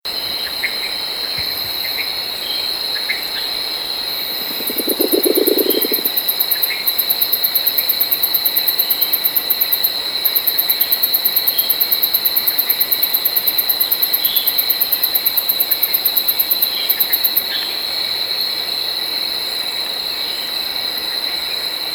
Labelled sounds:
Band-bellied Owl (Pulsatrix melanota)
- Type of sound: call
- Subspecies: philoscia
- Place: Florida, Departamento de Santa Cruz, Bolivia
- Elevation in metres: 1100
- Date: 2017-10-20 19:30
- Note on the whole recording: Bird started two evenings (21st and 22nd of October) to call by itself at about 18.25u, it was well visible without a torch. The books tell us that these bird are STRICKLY nocturnal, this bird not. It was desperately searching for a parner